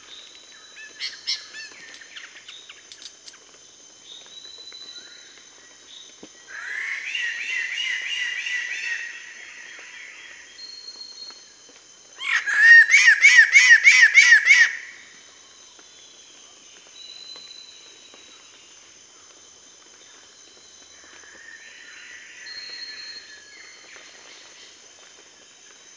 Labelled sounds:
Standardwing (Semioptera wallacii)
- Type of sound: song